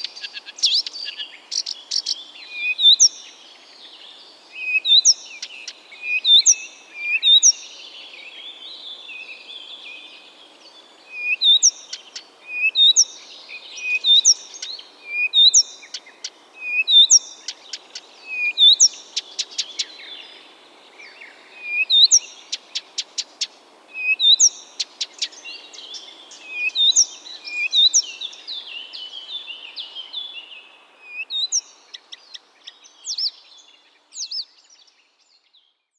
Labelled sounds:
Blyth's Reed Warbler (Acrocephalus dumetorum)
- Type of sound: song